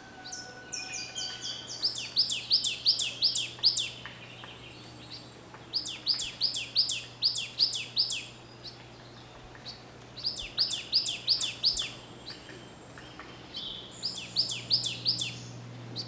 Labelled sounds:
Coal Tit (Periparus ater)
- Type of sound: song